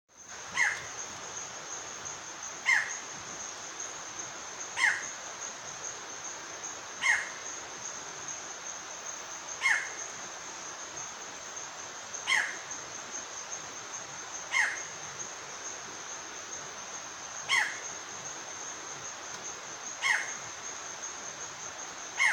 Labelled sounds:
Barred Forest Falcon (Micrastur ruficollis)
- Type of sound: song
- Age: adult
- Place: Road between El Valle and Altos del Maria, Panama
- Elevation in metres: 750
- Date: 2020-11-08 07:25
- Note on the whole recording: Some creek noise